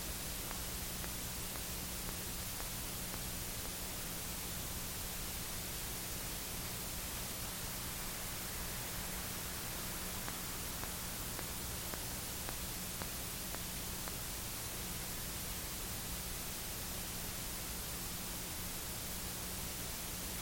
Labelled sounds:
Russet-crowned Warbler (Myiothlypis coronata)
- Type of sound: song